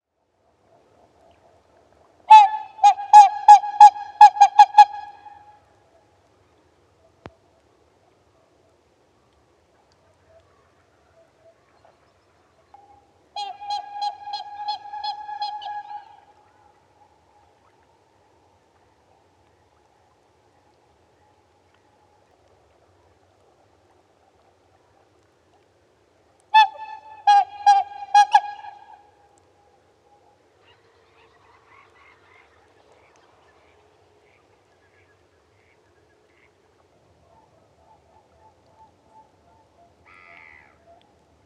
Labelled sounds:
Whooper Swan (Cygnus cygnus)
- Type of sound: call
- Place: Bådahällan, Umeå Municipality, Västerbotten County, Sweden
- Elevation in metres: 0
- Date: 2023-04-20 18:00